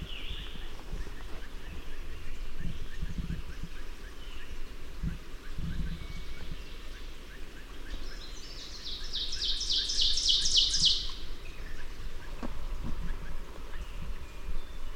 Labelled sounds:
Ovenbird (Seiurus aurocapilla)
- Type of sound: song